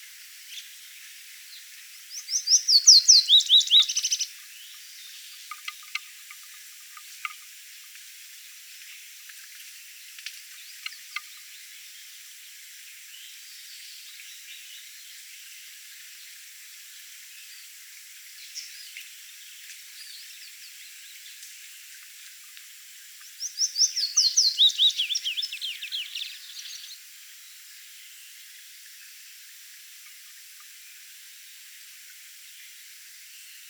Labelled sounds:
Cinnamon-rumped Seedeater (Sporophila torqueola)
- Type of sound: song
- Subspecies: torqueola
- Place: San Andrés de la Cal, Morelos, Mexico
- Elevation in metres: 1600
- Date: 2020-08-22 07:00